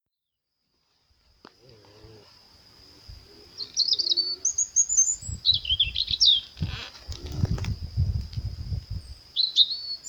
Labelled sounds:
European Robin (Erithacus rubecula)
- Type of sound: song
- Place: Soto del Real - Reserva de la biosfera Cuencas altas de los ríos Manzanares, Lozoya y Guadarrama, Spain
- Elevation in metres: 1000
- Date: 2019-04-16 13:24
- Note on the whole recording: Robledal con sotobosque y pastos junto a río de montaña. Día soleado con 17º. Grabación integra